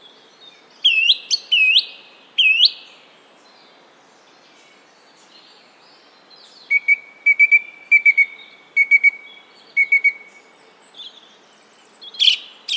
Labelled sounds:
Song Thrush (Turdus philomelos)
- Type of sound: song